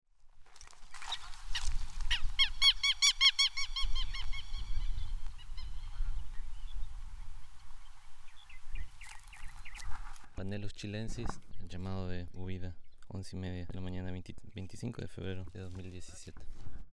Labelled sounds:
Southern Lapwing (Vanellus chilensis)
- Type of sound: flight call
- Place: El Tránsito, San Miguel Department, El Salvador
- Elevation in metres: 30
- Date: 2017-02-25 11:30